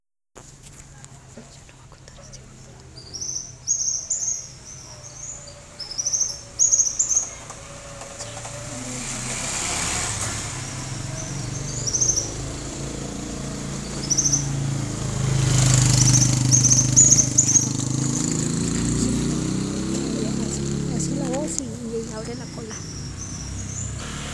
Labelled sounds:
Tropical Kingbird (Tyrannus melancholicus)
- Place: Barrio 20 de julio Cl. 21 #29-2 a 29-28 ( Manizales, Caldas), Colombia
- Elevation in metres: 2086
- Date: 2023-10-28 13:34
- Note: Estaba perchado en una poste de iluminación publica